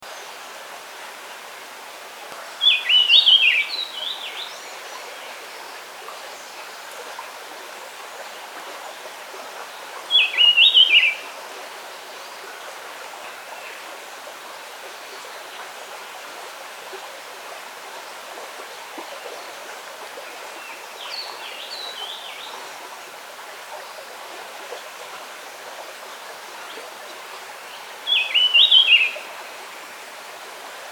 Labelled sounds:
Dusky Fulvetta (Schoeniparus brunneus)
- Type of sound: song
- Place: Hanzhong Shi, Shaanxi Sheng, China
- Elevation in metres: 650
- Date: 2016-05-16 07:46